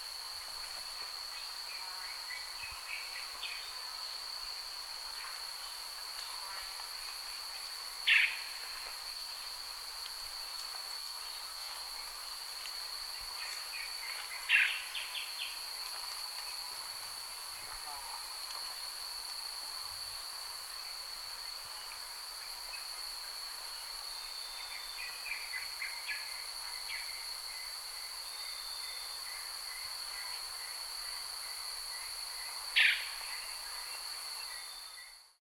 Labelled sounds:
Yellow-whiskered Greenbul (Eurillas latirostris)
- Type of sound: call